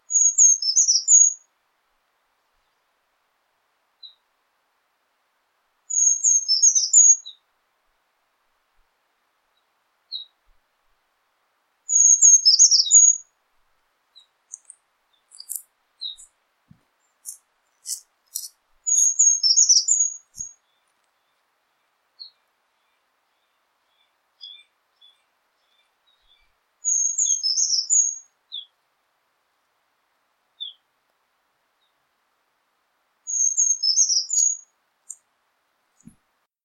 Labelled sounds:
Brown Creeper (Certhia americana)
- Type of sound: song
- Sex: male
- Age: adult
- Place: Sierra Nevada (near Big Pine), Inyo County, California, United States
- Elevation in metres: 2300
- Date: 2020-04-12 10:00